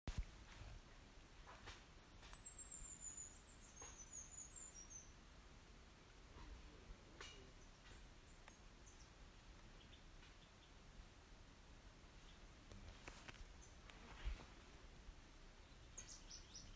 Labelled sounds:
Golden-eyed Flowerpiercer (Diglossa glauca)
- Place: Los Encuentros, Yantzaza, Zamora Chinchipe, Ecuador
- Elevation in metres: 1700
- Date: 2021-02-13 07:00